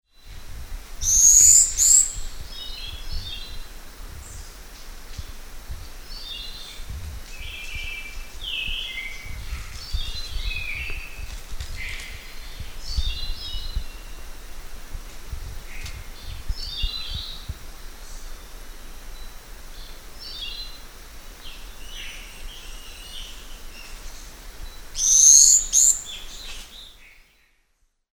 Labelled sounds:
Eye-ringed Flatbill (Rhynchocyclus brevirostris)
- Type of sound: call
- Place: Reserva Curi-Cancha, Monteverde, Puntarenas, Costa Rica
- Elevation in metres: 1500
- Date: 2019-07-23 10:48